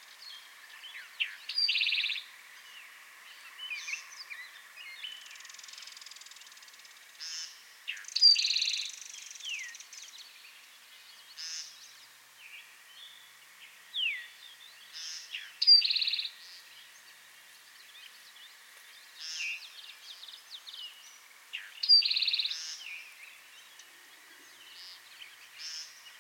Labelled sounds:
Eastern Towhee (Pipilo erythrophthalmus)